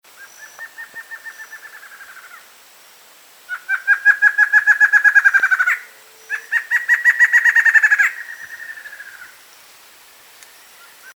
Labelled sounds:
Chestnut-backed Antshrike (Thamnophilus palliatus)
- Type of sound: song
- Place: Reserva Ecológica de Guapi Açu (REGUA), RJ, Brazil
- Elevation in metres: 30
- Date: 2017-09-17 11:00